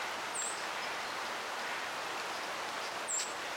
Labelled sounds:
White-throated Sparrow (Zonotrichia albicollis)
- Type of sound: call
- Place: Arlington Reservoir, Lexington, Middlesex County, Massachusetts, United States
- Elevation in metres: 50
- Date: 2015-11-16 10:15